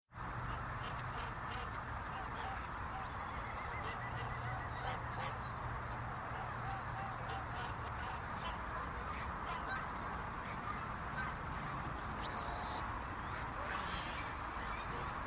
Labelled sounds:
White Wagtail (Motacilla alba)
- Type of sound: song
- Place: Genneper Parken, Eindhoven, Noord-Brabant, Netherlands
- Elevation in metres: 20
- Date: 2019-04-19 16:29